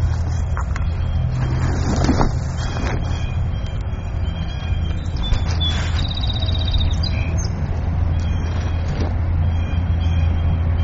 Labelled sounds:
Song Sparrow (Melospiza melodia)
- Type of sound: song